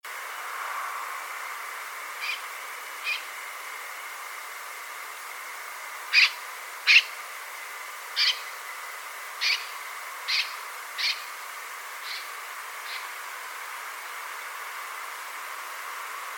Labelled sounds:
Common Snipe (Gallinago gallinago)
- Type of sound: nocturnal flight call
- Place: Great Britain (near Stirling), Stirling, Scotland, United Kingdom
- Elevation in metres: 10
- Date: 2020-10-10 22:00